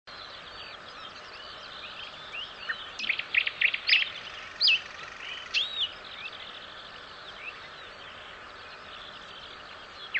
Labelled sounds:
Marsh Warbler (Acrocephalus palustris)
- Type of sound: song
- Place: Rimbo, Stockholms län, Sweden
- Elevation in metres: 20
- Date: 2015-05-24 05:30
- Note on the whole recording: African birds being mimicked: Rattling Cisticola 03:38.617, Cardinal Woodpecker 08:30.910, Boran Cisticola 11:27.239, Southern Puffback 09:17.326, Tawny-flanked Prinia 08:30.506, Scarlet-chested Sunbird 06:43.604, Red-faced Cisticola 02:12.677, Vinaceous Dove 07:18.108, White Helmet Shrike 06:22.334. European birds being mimicked: Fieldfare 00:19.580, Eurasian Blue Tit 07:11.854, Common Chaffinch 06:39.276, Marsh Tit 01:11.981, Mew Gull 04:41.562, Common Tern 03:55.043, European Greenfinch 04:28.082, European Green Woodpecker 07:16.454, Yellow Wagtail 04:47.477, Common House Martin 10:09.092, Common Linnet 00:30.717, Common Blackbird 04:10.996, Barn Swallow 09:55.447, Willow Warbler 03:17.601, Eurasian Nuthatch 06:40.732, European robin 06:37.469, Common Redstart 09:00.767, Green sandpiper 06:08.524, Common Starling 10:12.705, European Goldfinch 04:31.201, Long-tailed Tit 05:52.362, Great Spotted Woodpecker 03:04.609, White Wagtail 10:10.012, Great Tit 07:50.897, Common Swift 09:28.090. All identifications are tentative, so any input on misidentifications or on bird species not yet identified is most appreciated! An Audacity file with identifications as labels in three tracks, in Swedish, Latin and English can be downloaded by clicking here SNR ≤38dB SINR ≥8dB